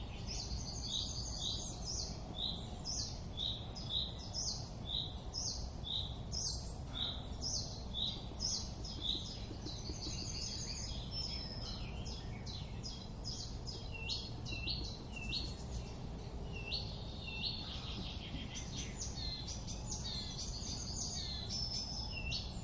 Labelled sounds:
Blyth's Reed Warbler (Acrocephalus dumetorum)
- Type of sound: imitation, song
- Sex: male
- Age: adult
- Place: Region Hannover (near Langenhagen), Niedersachsen, Germany
- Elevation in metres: 50
- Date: 2021-06-24 05:15
- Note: Tascam DR-05X – recording not modified. Recorded in ground herbal layer. Bird was mainly singing from the top of a mugwort (Artemisia vulgaris – „Beifuß“ in German) plant. Imitation of Fringilla coelebs rain, Poecile palustris and Luscinia megarhynchos